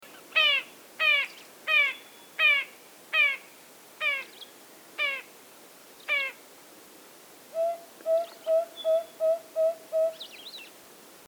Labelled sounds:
Acacia Pied Barbet (Tricholaema leucomelas)
- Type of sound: call, song
- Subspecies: centralis
- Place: R358 North of Pofadder, South Africa
- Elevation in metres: 700
- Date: 2019-10-26 06:07